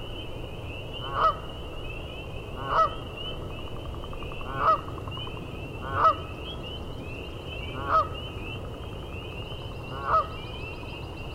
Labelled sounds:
Canada Goose (Branta canadensis)
- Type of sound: call